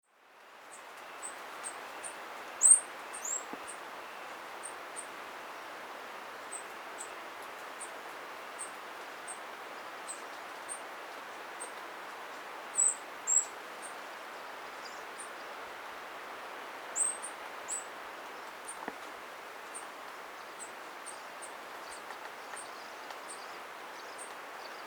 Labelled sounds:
Golden-spangled Piculet (Picumnus exilis)
- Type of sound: song
- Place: cerro Roraima base camp, Bolivar, Venezuela
- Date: 2010-11-27
- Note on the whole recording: incomplete song by a male in response to playback